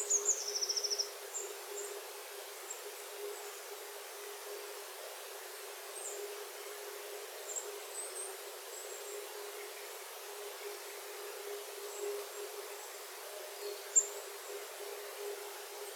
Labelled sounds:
Long-tailed Tit (Aegithalos caudatus)